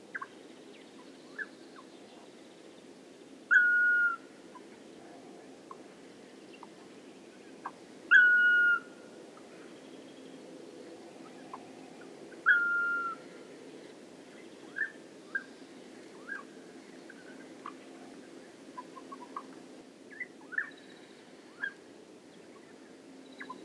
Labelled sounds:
Black Woodpecker (Dryocopus martius)
- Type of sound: song